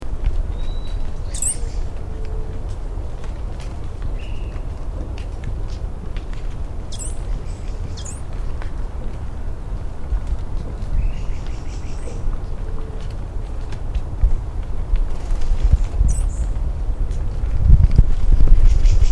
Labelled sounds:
Swallow Tanager (Tersina viridis)
- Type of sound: call
- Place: São José dos Campos, São Paulo, Brazil
- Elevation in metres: 550
- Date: 2009-04-09 07:00